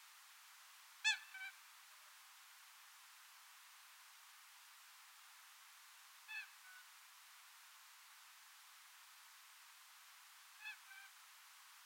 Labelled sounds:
Eurasian Coot (Fulica atra)
- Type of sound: nocturnal flight call
- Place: Tombeek Kerkstraat (near Overijse), Vlaams-Brabant, Vlaanderen, Belgium
- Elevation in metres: 50
- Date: 2020-04-17 00:30